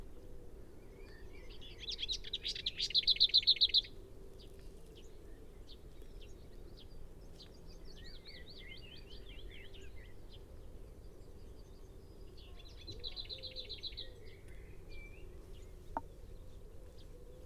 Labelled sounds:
Lesser Whitethroat (Curruca curruca)
- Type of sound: song
- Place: Ryedale District (near West Lutton), North Yorkshire, England, United Kingdom
- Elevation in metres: 100
- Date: 2016-05-01 08:14